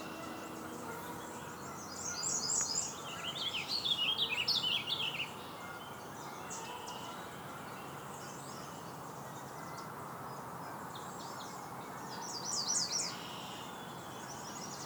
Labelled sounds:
American Redstart (Setophaga ruticilla)
- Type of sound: song